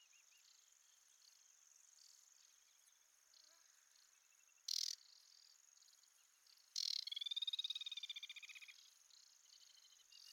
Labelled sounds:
Aquatic Warbler (Acrocephalus paludicola)
- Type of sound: song